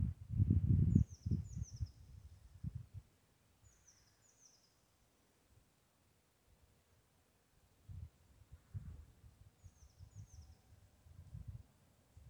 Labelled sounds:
Eurasian Blue Tit (Cyanistes caeruleus)
- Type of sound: song
- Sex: male
- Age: adult
- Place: Mottalciata (near Canton Vittore), Provincia di Biella, Piemonte, Italy
- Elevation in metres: 280
- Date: 2023-03-03 14:36